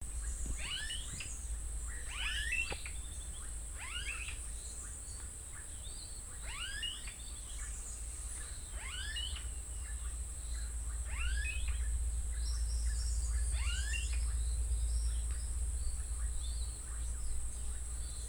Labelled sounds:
Smooth-billed Ani (Crotophaga ani)
- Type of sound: song
- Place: San Francisco Nature Reserve, Torti, Panama
- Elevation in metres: 320
- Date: 2017-05-13 07:22